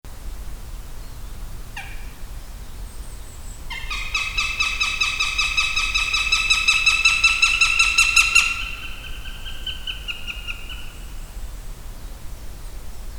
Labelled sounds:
Northern Goshawk (Accipiter gentilis)
- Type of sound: call
- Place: Norfolk, England, United Kingdom
- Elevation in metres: 0
- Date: 2021-03-09 15:30
- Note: Recorder left for 24 hours hidden in undergrowth with tie-clip mic attached to plant stem to avoid disturbance. Part of a series of clips from the same day